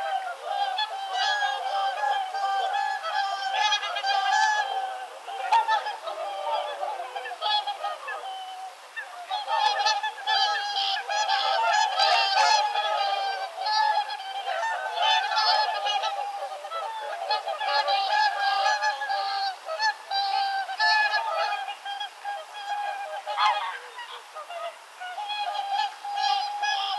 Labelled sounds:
Whooper Swan (Cygnus cygnus)